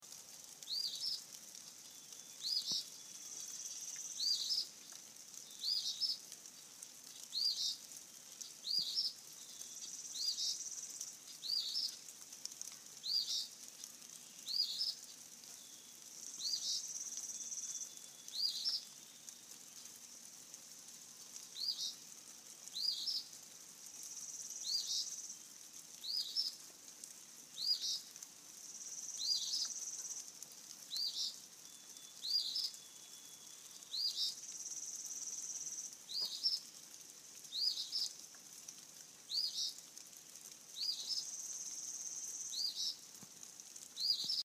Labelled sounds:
Eastern Phoebe (Sayornis phoebe)
- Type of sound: rain, song
- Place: Tama (near Burlington), Des Moines, Iowa, United States
- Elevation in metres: 220
- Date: 2016-04-19 06:00
- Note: Dawn song from a bird about 20' away in a maple tree. Nesting near where it is singing. Rain in background